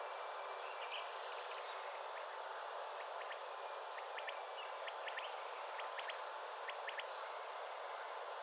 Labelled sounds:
Common Quail (Coturnix coturnix)
- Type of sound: song
- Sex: male
- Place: Arrondissement de Compiègne (near Candor), Oise, Hauts-de-France, France
- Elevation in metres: 70
- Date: 2022-05-17 01:00
- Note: Nocmig : enregistreur Zoom H5, micros omnidirectionnels (stéréo), high pass filter 500 Hz Habitat : village, openfields, boisements SNR : 17 dB (ISO/ITU)